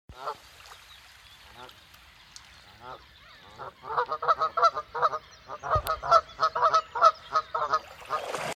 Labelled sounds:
Canada Goose (Branta canadensis)
- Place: Clermont-Créans, Sarthe, Pays de la Loire, France
- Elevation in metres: 30
- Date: 2021-04-08 10:00